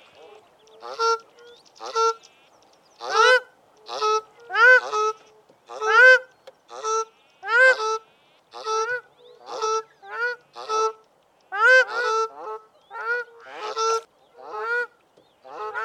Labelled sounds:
South African Shelduck (Tadorna cana)
- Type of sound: call